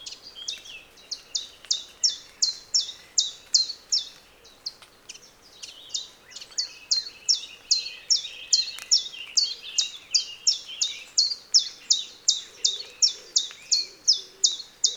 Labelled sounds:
Common Chiffchaff (Phylloscopus collybita)